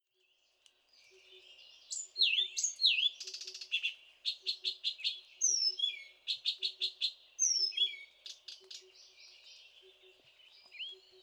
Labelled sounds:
Blyth's Reed Warbler (Acrocephalus dumetorum)
- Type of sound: song
- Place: Mirnoye, Turukhansky District, Krasnoyarsk Krai, Russian Federation
- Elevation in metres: 20
- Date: 2018-06-22 23:30